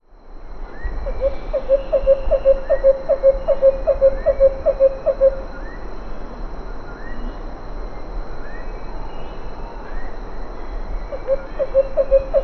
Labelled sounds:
Golden-whiskered Barbet (Psilopogon chrysopogon)
- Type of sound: song
- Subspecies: chrysopsis
- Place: Sarawak; Sri Aman Division, Batang Ai National Park, Lubang Baya field station, Malaysia
- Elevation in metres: 150
- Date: 2017-09-28 08:50
- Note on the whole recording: in canopy of fruiting tree (Ficus sp.) Field Number: SWK2017 JRS 19